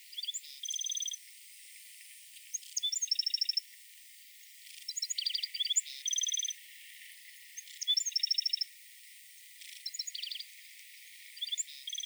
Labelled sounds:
Black-throated Sparrow (Amphispiza bilineata)
- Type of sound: song